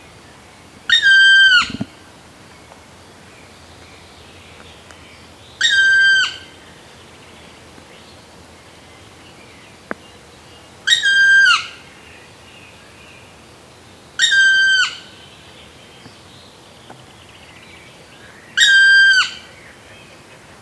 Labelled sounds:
Black Woodpecker (Dryocopus martius)
- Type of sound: call
- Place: Arrondissement Antwerpen (near Kalmthout), Antwerp, Flanders, Belgium
- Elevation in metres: 20
- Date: 2022-05-21 10:00